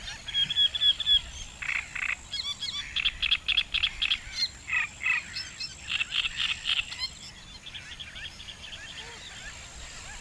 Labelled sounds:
Great Reed Warbler (Acrocephalus arundinaceus)
- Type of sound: song
- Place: Montsià (near Els Muntells), Tarragona, Catalunya, Spain
- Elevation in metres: 0
- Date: 2022-05-20 08:00